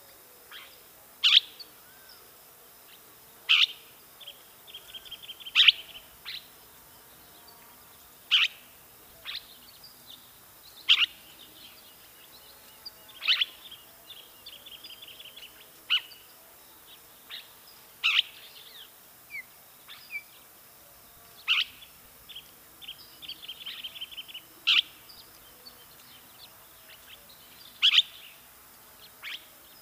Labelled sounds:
California Thrasher (Toxostoma redivivum)
- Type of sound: call